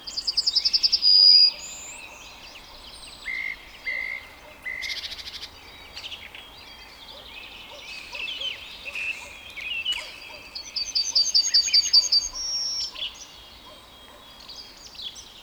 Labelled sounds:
Yellowhammer (Emberiza citrinella)
- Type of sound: song